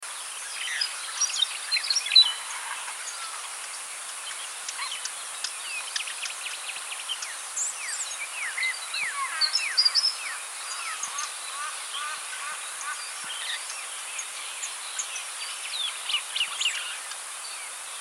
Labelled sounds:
Abbott's Starling (Poeoptera femoralis)
- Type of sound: song
- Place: Arusha National Park, road above Fig Tree, Arusha Region, Tanzania
- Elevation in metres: 2100
- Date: 2017-11-10 07:20
- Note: Song at the very beginning, and probably middle of the track